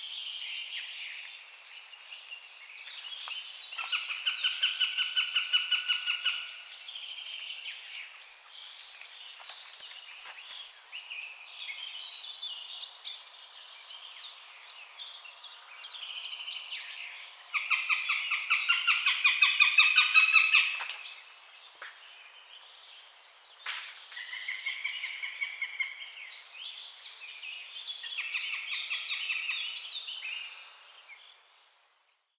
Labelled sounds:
Northern Goshawk (Accipiter gentilis)
- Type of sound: call